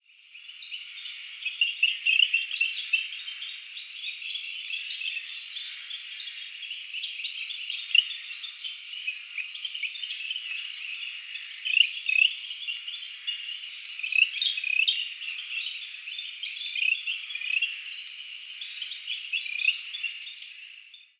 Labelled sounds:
Eleutherodactylus campi
- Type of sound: advertisement call, territorial call
- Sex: male
- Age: adult
- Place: Smithville, Bastrop County, Texas, United States
- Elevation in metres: 130
- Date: 2015-04-18 00:45
- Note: This was a fairly large group of these introduced frogs calling in this state park